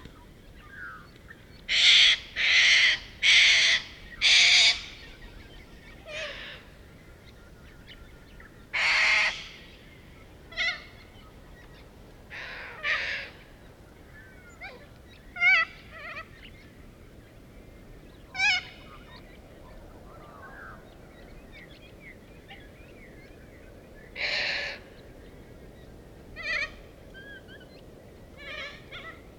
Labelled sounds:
Little Corella (Cacatua sanguinea)
- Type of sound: call